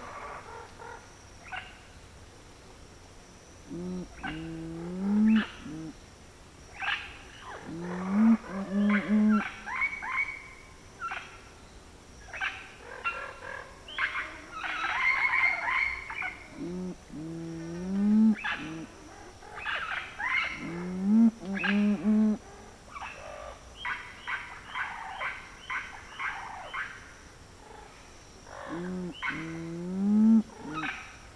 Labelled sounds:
Crestless Curassow (Mitu tomentosum)
- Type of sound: song